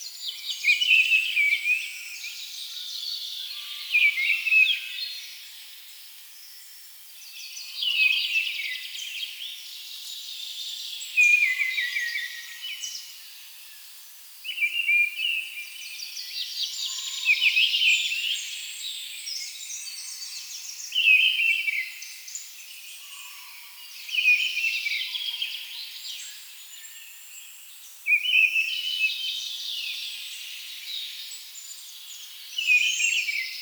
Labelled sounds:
Mistle Thrush (Turdus viscivorus)
- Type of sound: song